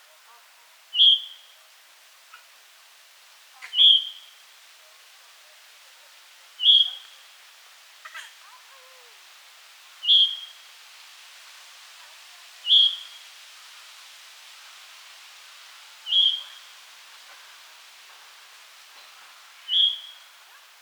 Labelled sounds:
Veery (Catharus fuscescens)
- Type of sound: call